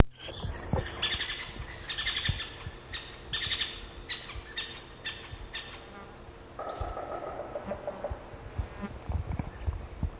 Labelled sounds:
Golden-cheeked Woodpecker (Melanerpes chrysogenys)
- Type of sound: call
- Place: La Bajada, San Blas, Nayarit, Mexico
- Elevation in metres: 280
- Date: 2005-12-20 12:30